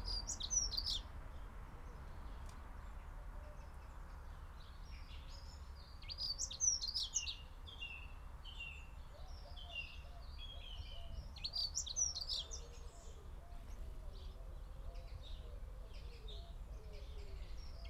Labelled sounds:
Dunnock (Prunella modularis)
- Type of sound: song